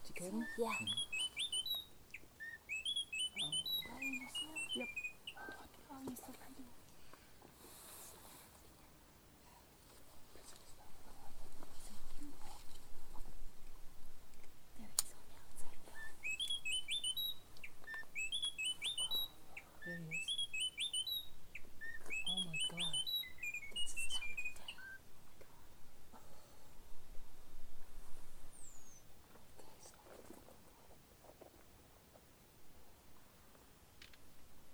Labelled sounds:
Munchique Wood Wren (Henicorhina negreti)